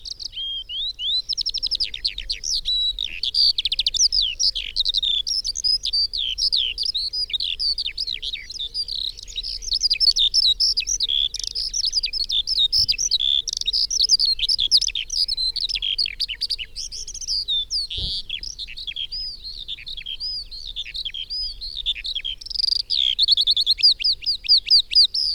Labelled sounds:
Eurasian Skylark (Alauda arvensis)
- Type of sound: song
- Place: Ryedale District (near Helperthorpe), North Yorkshire, England, United Kingdom
- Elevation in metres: 80
- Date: 2011-06-26 05:49